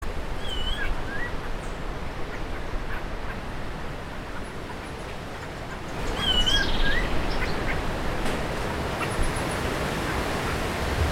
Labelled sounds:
Clay-colored Thrush (Turdus grayi)
- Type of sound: call
- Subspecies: casius
- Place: Monteverde, Provincia de Guanacaste, Costa Rica
- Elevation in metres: 1600
- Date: 2017-01-15 07:00